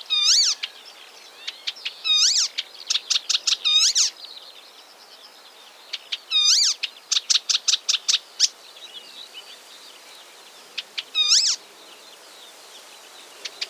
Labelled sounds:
Icterine Warbler (Hippolais icterina)
- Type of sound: song